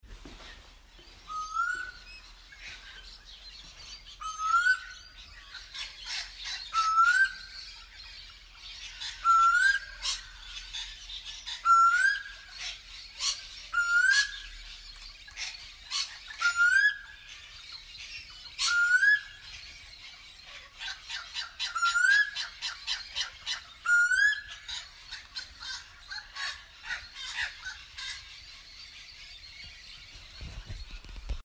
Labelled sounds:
Pacific Koel (Eudynamys orientalis)